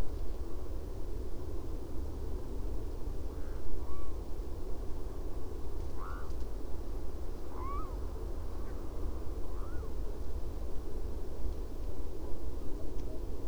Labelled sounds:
Mute Swan (Cygnus olor)
- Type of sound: call
- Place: Tacumshin Lake (East End), County Wexford, Ireland
- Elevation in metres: 0
- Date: 2022-12-10 21:00
- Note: Nocturnal feeding bird